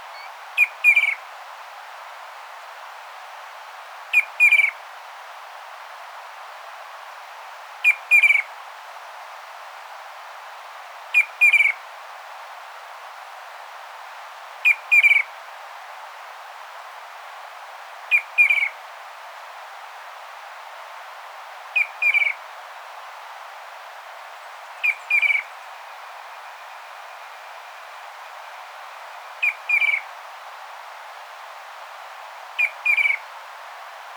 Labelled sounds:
Muisca Antpitta (Grallaria rufula)
- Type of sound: song
- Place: Provincia de Napo, Ecuador
- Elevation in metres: 3400
- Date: 2017-09-13 10:00